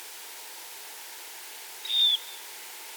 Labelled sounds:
Dunlin (Calidris alpina)
- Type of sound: flight call
- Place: Blankenberge, West-Vlaanderen, Vlaanderen, Belgium
- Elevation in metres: 10
- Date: 2018-10-29 05:00